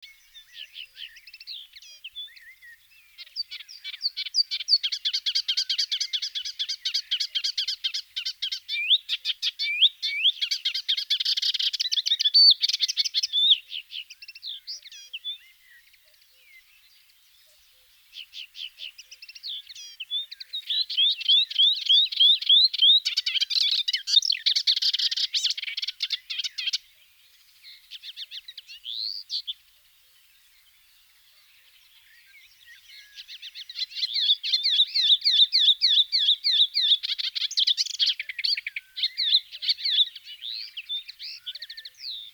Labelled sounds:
Melodious Warbler (Hippolais polyglotta)
- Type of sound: song
- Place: Éméville, Oise, Picardy, France
- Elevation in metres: 240
- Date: 1993-05-27 10:30